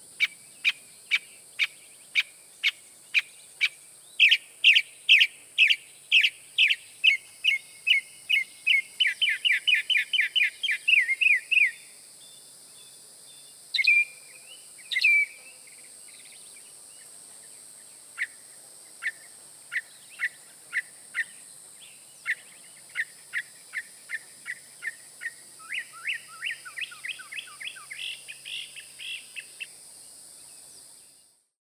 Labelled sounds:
Northern Mockingbird (Mimus polyglottos)
- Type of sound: song